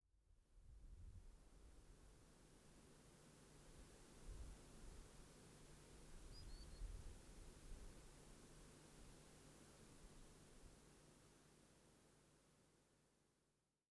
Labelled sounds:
Common Sandpiper (Actitis hypoleucos)
- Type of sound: nocturnal flight call
- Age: adult
- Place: Rùm, Highland Council, Scotland, United Kingdom
- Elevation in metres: 10
- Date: 2021-05-06 02:52